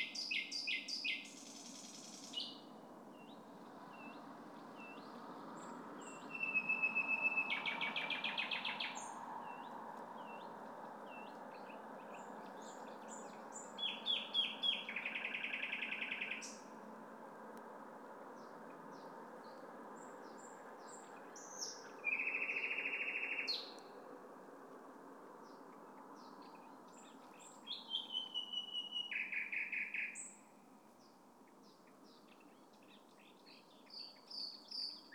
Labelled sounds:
Common Nightingale (Luscinia megarhynchos)
- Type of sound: song